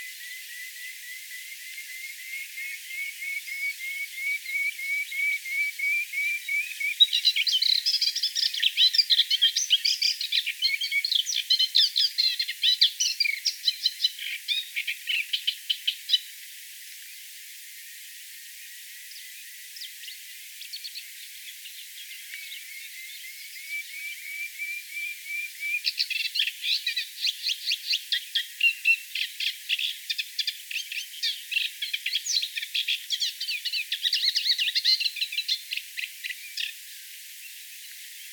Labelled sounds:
Moustached Warbler (Acrocephalus melanopogon)
- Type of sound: song
- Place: Aiguamolls de l'Empordà, Girona, Catalonia, Spain
- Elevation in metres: 0
- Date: 2024-03-23 15:30